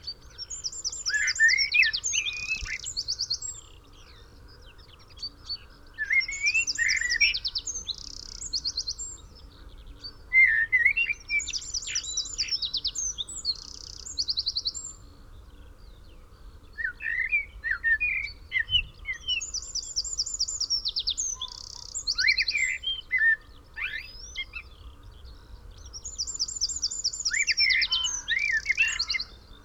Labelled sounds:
Common Blackbird (Turdus merula)
- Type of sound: song